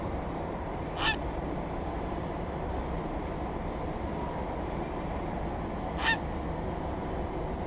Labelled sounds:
Purple Heron (Ardea purpurea)
- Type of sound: flight call, nocturnal flight call
- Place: Ixelles Couronne, Bruxelles, Belgium
- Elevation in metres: 80
- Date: 2023-09-03 00:00